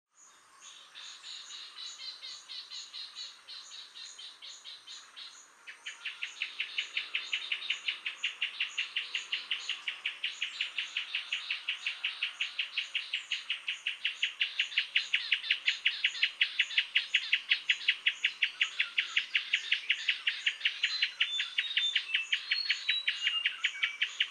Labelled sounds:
Yellow-breasted Apalis (Apalis flavida)
- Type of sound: song
- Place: Abuko Nature Reserve, Gambia
- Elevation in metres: 10
- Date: 2018-06-19 11:00